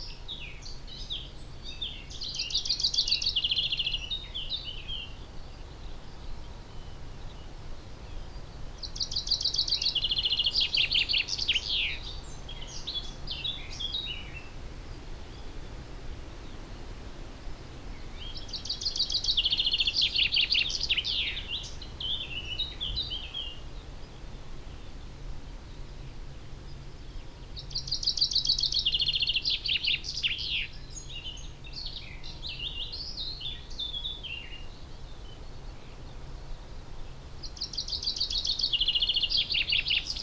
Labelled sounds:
Common Chaffinch (Fringilla coelebs)
- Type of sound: song